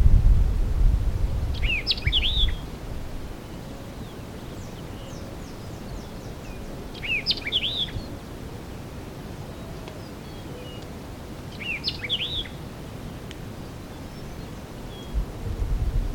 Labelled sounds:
White-eyed Vireo (Vireo griseus)
- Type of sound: song